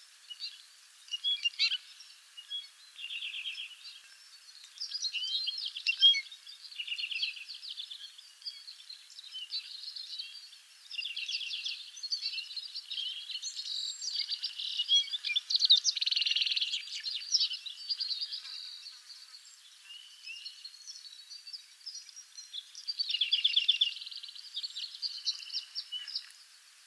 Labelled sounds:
Lawrence's Goldfinch (Spinus lawrencei)